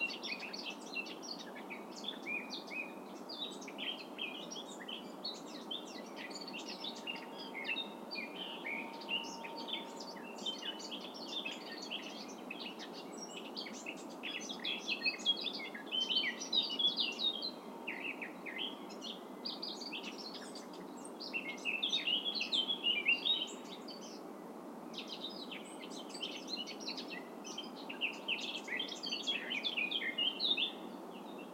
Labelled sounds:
Eurasian Blackcap (Sylvia atricapilla)
- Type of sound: song